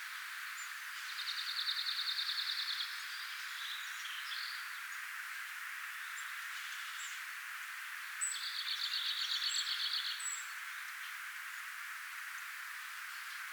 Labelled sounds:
Arctic Warbler (Phylloscopus borealis)
- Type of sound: song